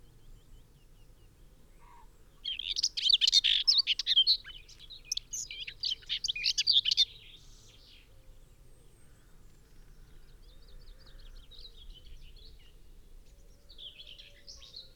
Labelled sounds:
Common Whitethroat (Curruca communis)
- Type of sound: song
- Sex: male
- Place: Ryedale District (near West Lutton), North Yorkshire, England, United Kingdom
- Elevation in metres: 90
- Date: 2014-06-25 05:31